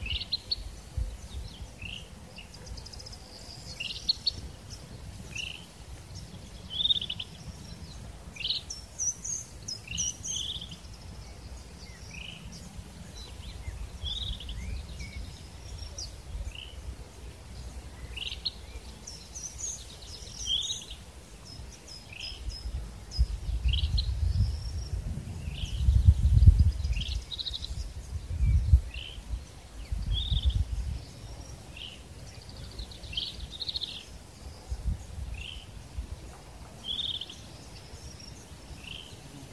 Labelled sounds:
Rufous-tailed Scrub Robin (Cercotrichas galactotes)
- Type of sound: song